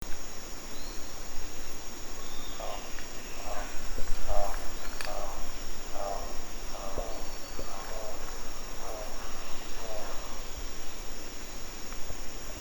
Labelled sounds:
Golden-collared Toucanet (Selenidera reinwardtii)
- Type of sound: song
- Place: Ramal Seringal Cachoeira, Xapuri, Acre, Brazil
- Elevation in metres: 260
- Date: 2013-06-24 07:00